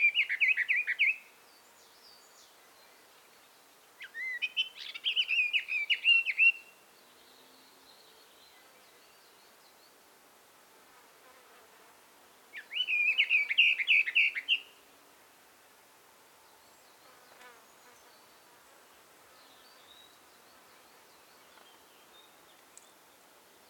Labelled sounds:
Western Orphean Warbler (Curruca hortensis)
- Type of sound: song